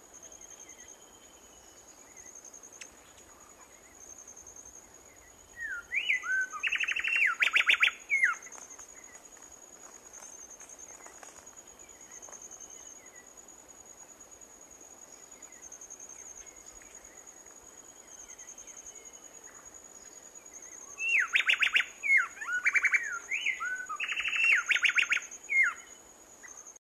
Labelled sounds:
Black-throated Wren (Pheugopedius atrogularis)
- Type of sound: song